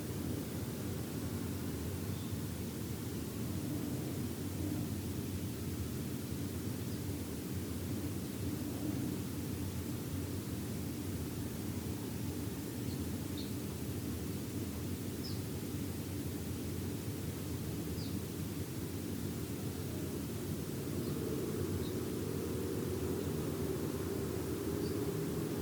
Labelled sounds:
Ortolan Bunting (Emberiza hortulana)